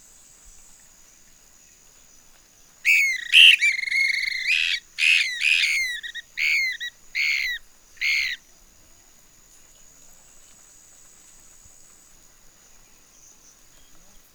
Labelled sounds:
Swainson's Flycatcher (Myiarchus swainsoni)
- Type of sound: call